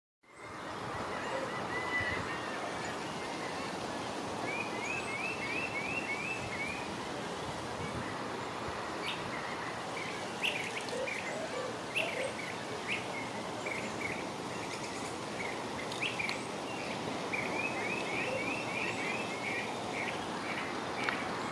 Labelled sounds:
Bright-rumped Attila (Attila spadiceus)
- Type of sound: song
- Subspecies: pacificus
- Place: Yelapa, Cabo Corrientes, Jalisco, Mexico
- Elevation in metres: 20
- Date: 2021-04-27 08:00